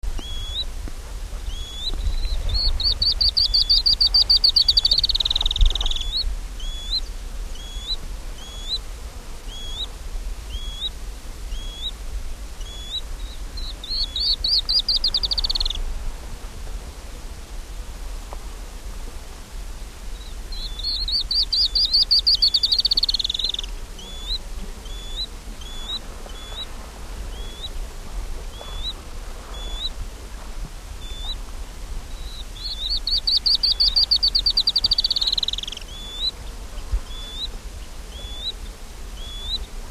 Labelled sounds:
Scribble-tailed Canastero (Asthenes maculicauda)
- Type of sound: song
- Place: Sierra de Aconquija, Tucumán, Argentina
- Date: 1997-09-22
- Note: After playback. At 3250 m. Two types of song. Score for longer series